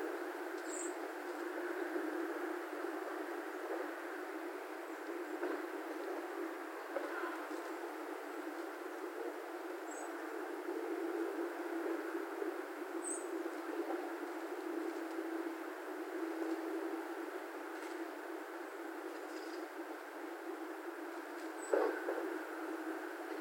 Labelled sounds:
Common Blackbird (Turdus merula)
- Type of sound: call